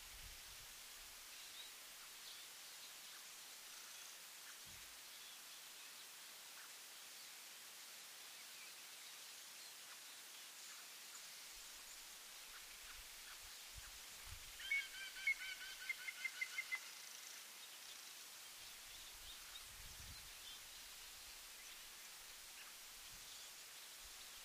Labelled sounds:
Mistle Thrush (Turdus viscivorus)